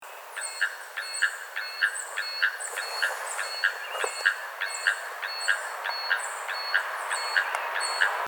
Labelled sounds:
Bearded Bellbird (Procnias averano)
- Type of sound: song
- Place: La Escalera, Sierra de Lema, Bolívar, Venezuela
- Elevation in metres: 1330
- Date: 2008-07-09 10:00